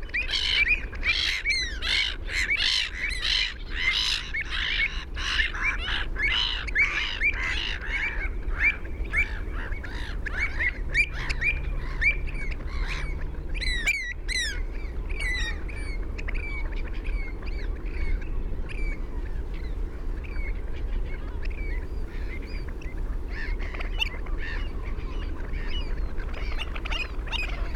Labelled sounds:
Black-headed Gull (Chroicocephalus ridibundus)